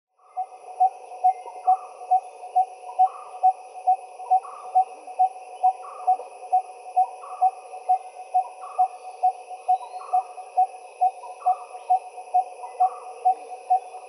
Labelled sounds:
Malabar Barbet (Psilopogon malabaricus)
- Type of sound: song
- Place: Thattekad Bird Sanctuary--Urulanthanni, Idukki County, Kerala, India
- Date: 2017-04-11 6:30